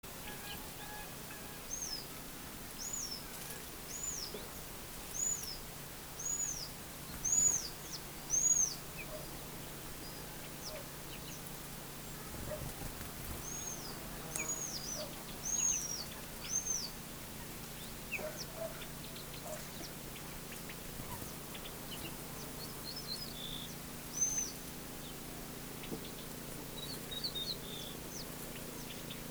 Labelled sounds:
Western Marsh Harrier (Circus aeruginosus)
- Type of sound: call
- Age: juvenile
- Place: Staroye Kotyakovo, Batyrevskiy rayon, Chuvash Republic, Russian Federation
- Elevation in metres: 170
- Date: 2014-07-24 06:30